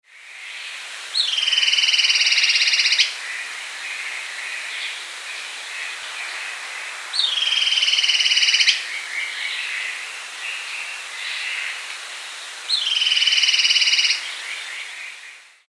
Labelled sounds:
White-throated Spadebill (Platyrinchus mystaceus)
- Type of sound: song
- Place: PN Iguazu-Sendero Macuco, Misiones, Argentina
- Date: 1992-09-19